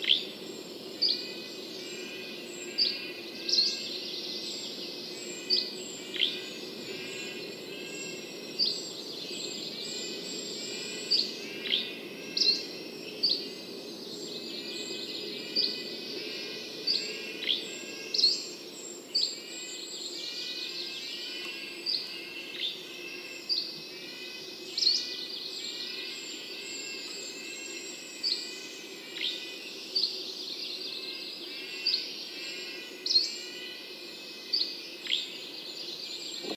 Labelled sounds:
American Dusky Flycatcher (Empidonax oberholseri)
- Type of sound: song